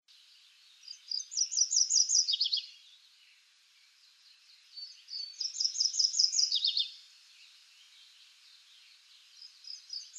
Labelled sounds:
MacGillivray's Warbler (Geothlypis tolmiei)
- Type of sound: song
- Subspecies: monticola
- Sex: male
- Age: adult
- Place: Kingston Canyon, Toiyabe Range, Nevada, United States
- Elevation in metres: 2100
- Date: 2018-06-06 05:09
- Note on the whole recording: not seen; low in short willows; moved off quickly; interval shortened at 0:37 when I caught up to it one minute later; individual no 3 recorded today